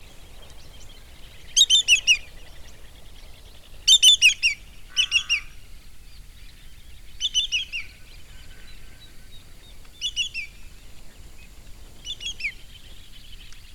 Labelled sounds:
Greater Yellowlegs (Tringa melanoleuca)
- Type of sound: call
- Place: Mostardas area, Rio Grande do Sul, Brazil
- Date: 2005-08-03 07:00
- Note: ID certainty 100%. (Archiv. tape 379 side B track 14 seq. A)